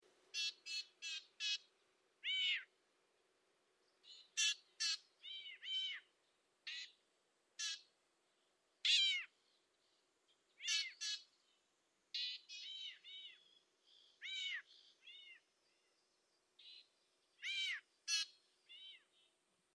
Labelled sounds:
Black Drongo (Dicrurus macrocercus)
- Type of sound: alarm call
- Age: adult
- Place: Shanghai, Shanghai, China
- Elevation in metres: 0
- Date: 2018-07-14 13:30
- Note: BY TASCAM & CICADA